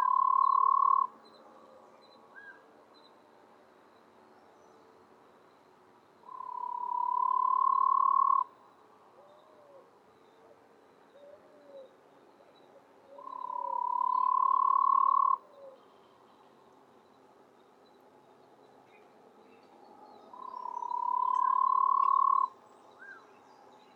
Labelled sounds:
White-breasted Tapaculo (Eleoscytalopus indigoticus)
- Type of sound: song